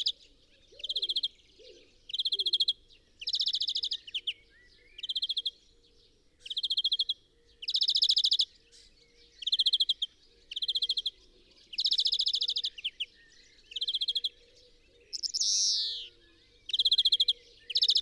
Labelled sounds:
European Greenfinch (Chloris chloris)
- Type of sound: call